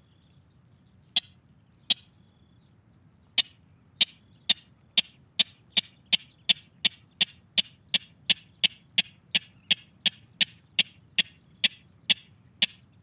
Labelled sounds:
Ridgway's Rail (Rallus obsoletus)
- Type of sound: call